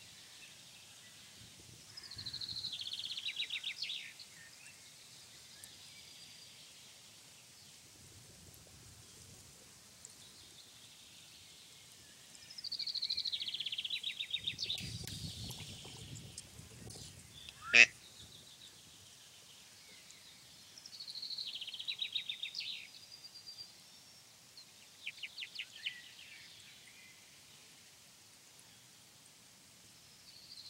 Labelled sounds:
Gadwall (Mareca strepera)
- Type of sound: call